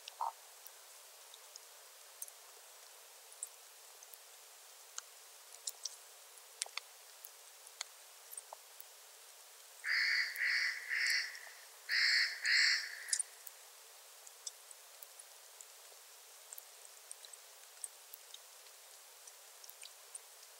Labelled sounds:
Spotted Nutcracker (Nucifraga caryocatactes)
- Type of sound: call